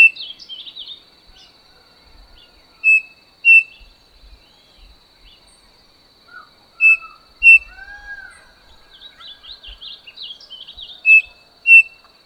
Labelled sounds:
Striped Cuckoo (Tapera naevia)
- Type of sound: song